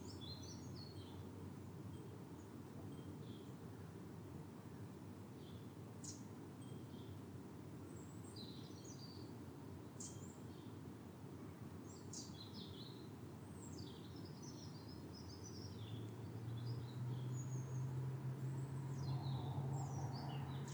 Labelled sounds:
Eurasian Blue Tit (Cyanistes caeruleus)
- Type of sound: call